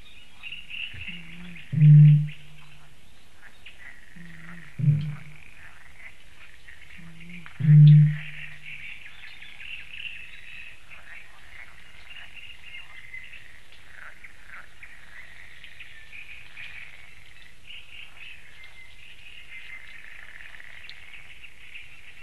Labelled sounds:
Eurasian Bittern (Botaurus stellaris)
- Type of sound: song